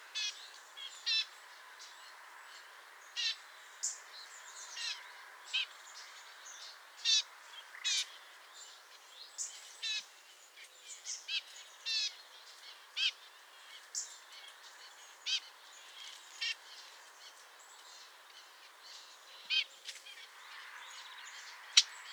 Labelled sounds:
Eurasian Reed Warbler (Acrocephalus scirpaceus)
- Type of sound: begging call, call
- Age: juvenile
- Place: Les Bréviaires, Yvelines, Île-de-France, France
- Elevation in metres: 170
- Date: 2019-08-03 06:30